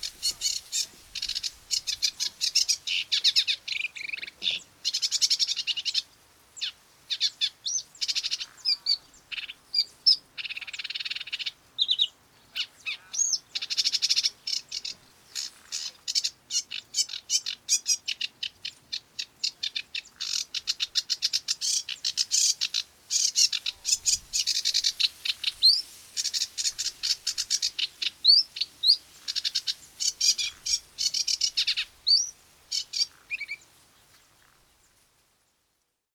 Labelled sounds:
Sedge Warbler (Acrocephalus schoenobaenus)
- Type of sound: song